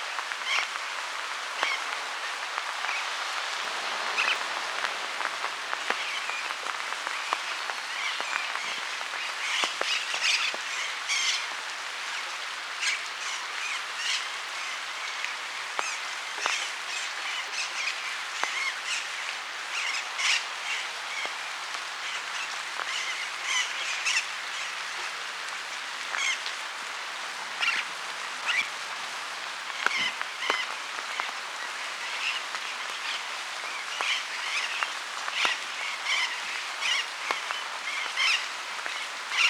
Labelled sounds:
Austral Parakeet (Enicognathus ferrugineus)